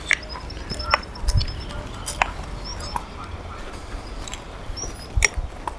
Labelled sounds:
Rock Pratincole (Glareola nuchalis)
- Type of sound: call
- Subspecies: liberiae
- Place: Pra River, Ghana
- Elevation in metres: 50
- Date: 2021-11-05 12:30